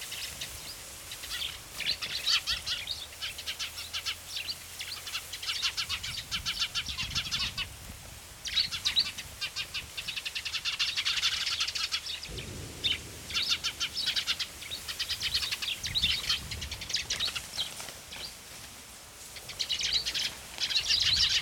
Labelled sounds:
Eurasian Tree Sparrow (Passer montanus)
- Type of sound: call